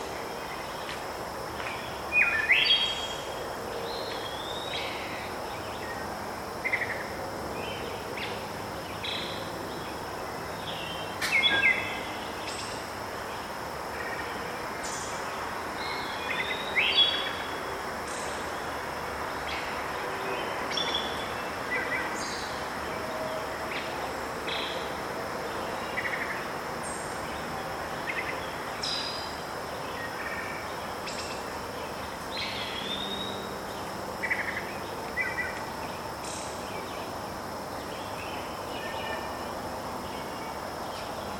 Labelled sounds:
Wood Thrush (Hylocichla mustelina)
- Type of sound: song
- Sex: male
- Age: adult
- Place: Whitewater Township (near Cleves), Hamilton County, Ohio, United States
- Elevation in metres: 240
- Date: 2023-07-18 09:37
- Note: Bird singing from near nest which is in a hickory about 20 ft up